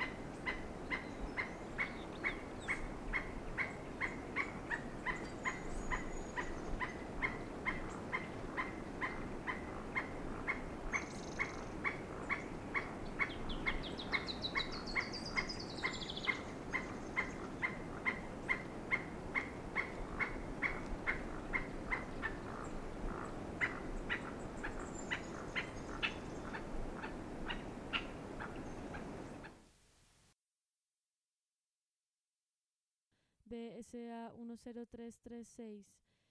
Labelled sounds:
White-throated Toucanet (Aulacorhynchus albivitta)
- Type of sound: song